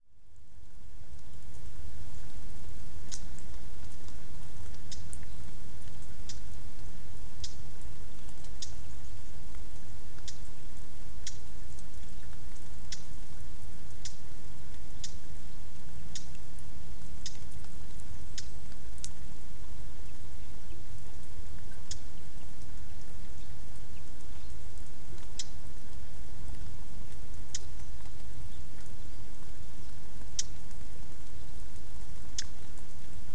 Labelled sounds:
Lesser Whitethroat (Curruca curruca)
- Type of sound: call
- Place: Robertsfors Ö, Robertsfors Municipality, Västerbottens län, Sweden
- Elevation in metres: 0
- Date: 2023-09-02 07:00